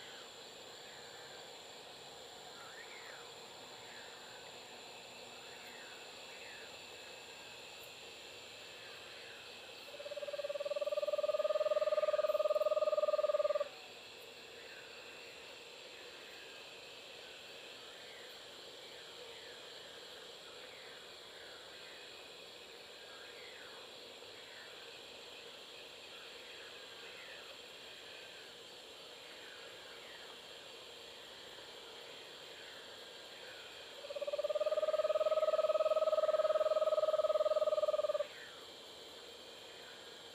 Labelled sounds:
Eastern Screech Owl (Megascops asio)
- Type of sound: song